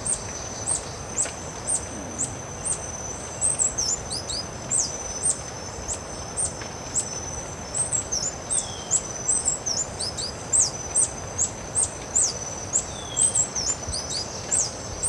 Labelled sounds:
Stripe-throated Hermit (Phaethornis striigularis)
- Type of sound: song